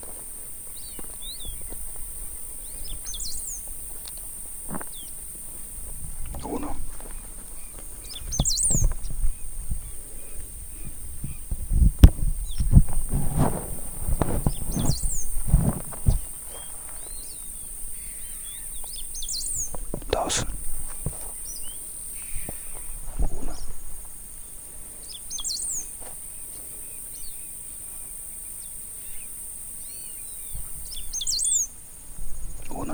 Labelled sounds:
Ibera Seedeater (Sporophila digiacomoi)
- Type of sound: song